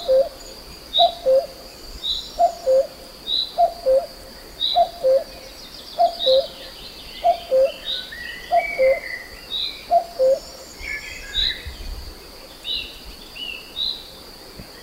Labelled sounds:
Common Cuckoo (Cuculus canorus)
- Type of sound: song